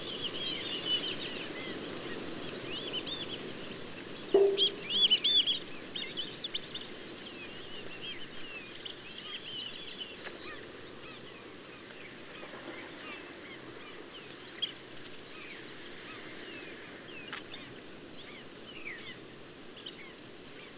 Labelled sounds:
Black-bellied Whistling Duck (Dendrocygna autumnalis)
- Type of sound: flight call